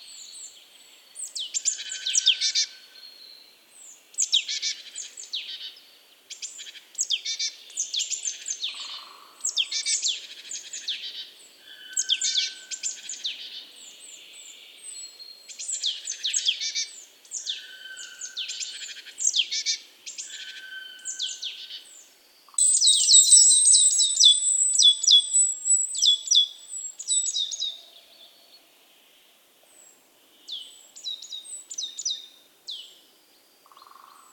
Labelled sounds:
Great Tit (Parus major)
- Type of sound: alarm call